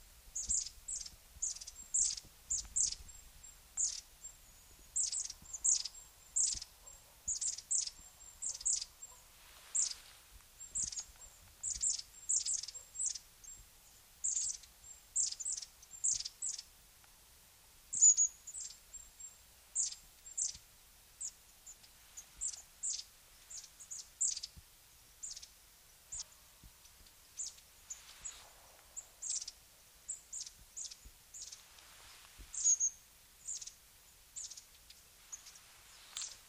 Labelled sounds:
Long-tailed Tit (Aegithalos caudatus)
- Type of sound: call